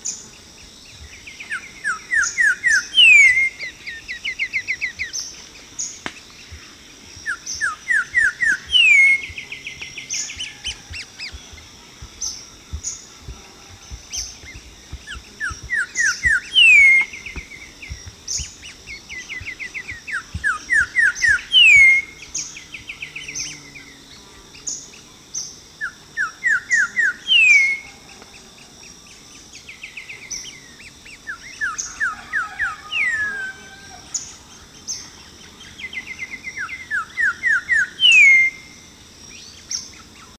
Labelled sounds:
Blue-grey Saltator (Saltator coerulescens)
- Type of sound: song